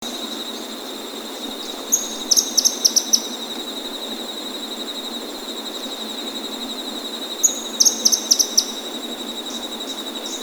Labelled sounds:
White-crested Tyrannulet (Serpophaga subcristata)
- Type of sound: song
- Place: Monte Alegre, Telêmaco Borba, Paraná, Brazil
- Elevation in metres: 850
- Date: 2015-07-21 07:00
- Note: FCF01466 - Fonoteca Casa da Floresta